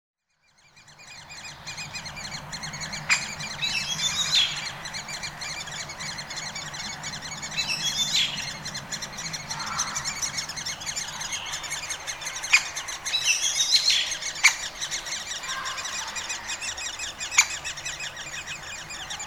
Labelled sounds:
Great Spotted Woodpecker (Dendrocopos major)
- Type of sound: begging call
- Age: juvenile
- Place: Soukka, Espoo, Uusimaa, Finland
- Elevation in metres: 20
- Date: 2014-05-30 17:00
- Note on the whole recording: Chicks begging in nest. Occasional short pauses in begging occur when adult visits the nest. Same as on XC180177. Recorded with ME66/K& & Olympus LS-11. Only a little bit of hum removal used in post processing with Adobe Audition